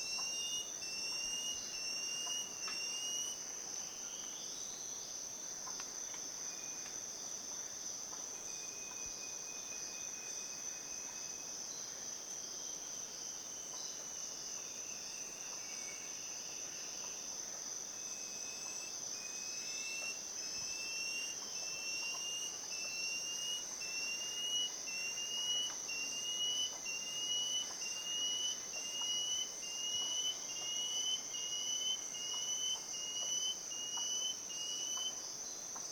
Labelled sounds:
Banded Antbird (Dichrozona cincta)
- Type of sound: song